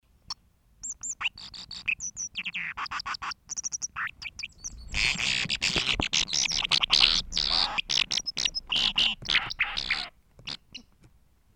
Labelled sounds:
White-throated Dipper (Cinclus cinclus)
- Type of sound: at the nest, call, song
- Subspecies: cinclus
- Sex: female, male
- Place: Saint-Joseph-de-Rivière, Isère, Auvergne-Rhône-Alpes, France
- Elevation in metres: 400
- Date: 2016-04-20 06:30
- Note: • vocal communication between mates at the nest recorded with microphone inside the nest connected to an automatic recorder SM2